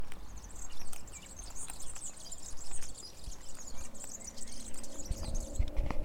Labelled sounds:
European Serin (Serinus serinus)
- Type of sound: song
- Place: Baix Camp (near Cambrils), Tarragona, Catalunya, Spain
- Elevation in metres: 0
- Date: 2020-11-14 09:30